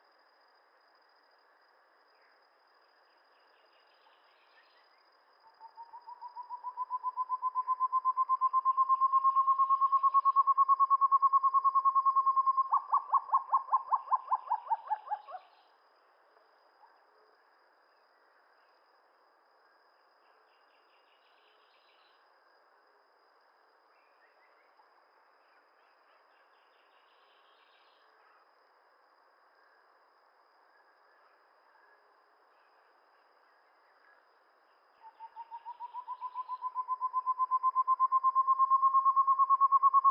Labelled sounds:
Short-tailed Antthrush (Chamaeza campanisona)
- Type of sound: song